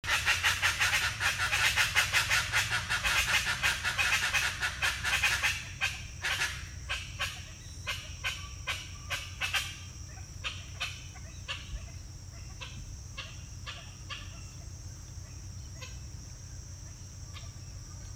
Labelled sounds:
Speckled Chachalaca (Ortalis guttata)
- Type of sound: call
- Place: Centro de Investigación y Conservación de Río Los Amigos (CICRA), Peru
- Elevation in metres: 260
- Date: 2018-05-29 16:30